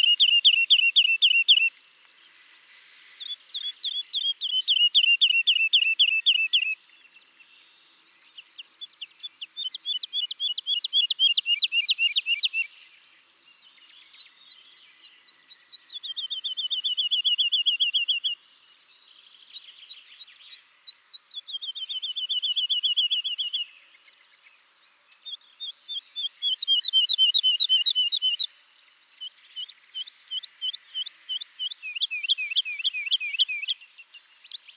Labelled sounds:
Woodlark (Lullula arborea)
- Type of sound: song